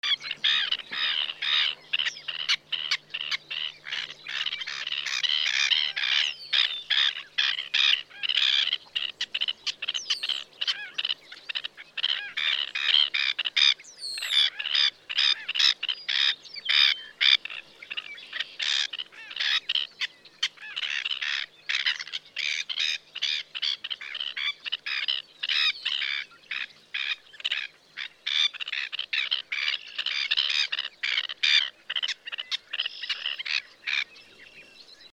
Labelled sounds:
Black-necked Stilt (Himantopus mexicanus)
- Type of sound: alarm call, call, flight call
- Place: Belzoni, Humphreys County, Mississippi, United States
- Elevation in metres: 30
- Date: 2016-05-11 13:00
- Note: birds seen in converted catfish ponds. many individuals seen flying around and making various vocalizations. eventually some where seen doing broken wing displays in defense of a presumed nest site